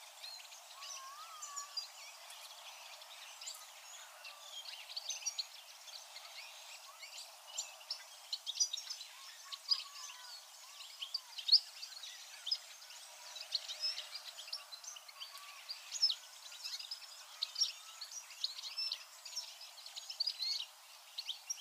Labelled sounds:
Redwing (Turdus iliacus)